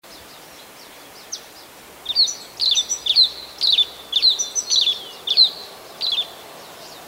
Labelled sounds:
Black-hooded Sierra Finch (Phrygilus atriceps)
- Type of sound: song
- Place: Azul Pampa, Jujuy, Argentina
- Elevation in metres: 2800
- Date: 2009-03-10
- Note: In a thick line of trees near the road